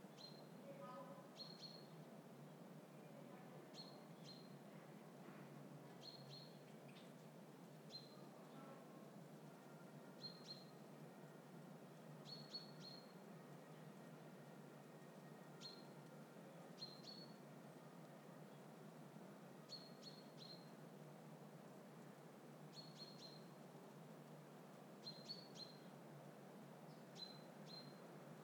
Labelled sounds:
Common Chaffinch (Fringilla coelebs)
- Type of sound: call